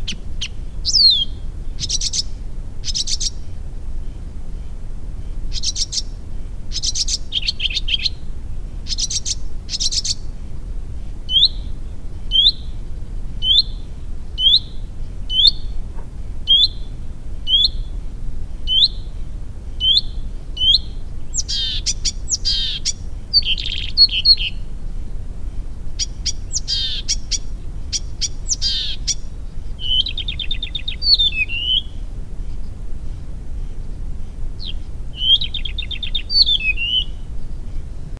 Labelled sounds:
Blyth's Reed Warbler (Acrocephalus dumetorum)
- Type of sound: song